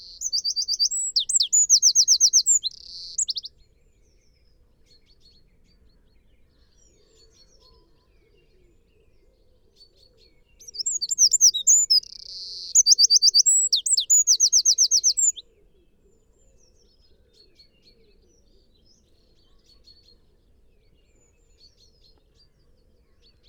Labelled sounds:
Eurasian Wren (Troglodytes troglodytes)
- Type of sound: song
- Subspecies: troglodytes
- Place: Ryedale District (near Helperthorpe), North Yorkshire, England, United Kingdom
- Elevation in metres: 80
- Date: 2023-03-27 06:38